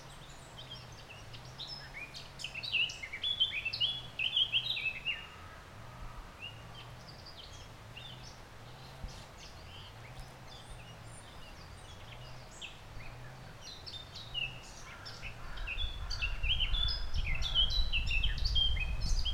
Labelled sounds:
Eurasian Blackcap (Sylvia atricapilla)
- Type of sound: song